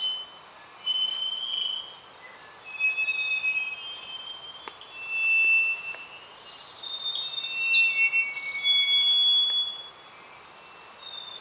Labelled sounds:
Rufous-throated Solitaire (Myadestes genibarbis)
- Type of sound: song